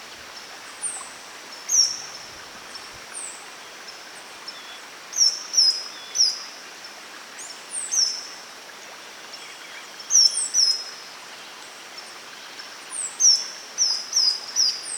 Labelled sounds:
Blue-backed Tanager (Cyanicterus cyanicterus)
- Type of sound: call